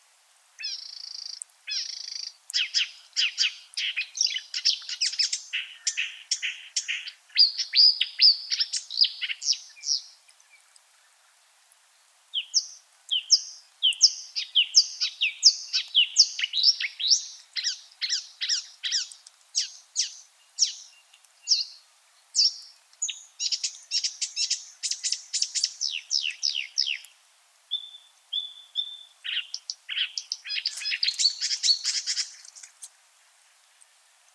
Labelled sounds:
Marsh Warbler (Acrocephalus palustris)
- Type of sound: song